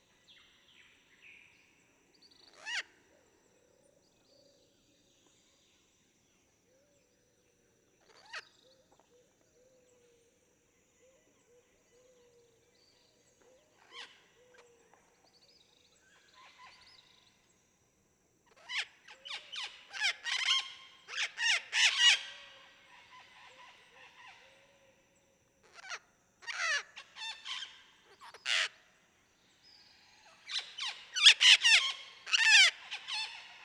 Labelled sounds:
Cuban Amazon (Amazona leucocephala)
- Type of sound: call